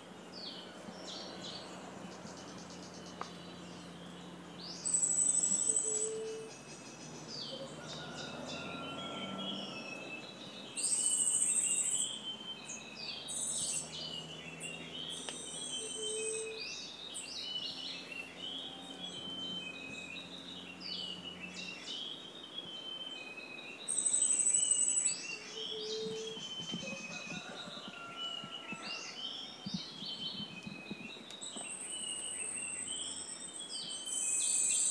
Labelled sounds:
Yellow-faced Grassquit (Tiaris olivaceus)
- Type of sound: song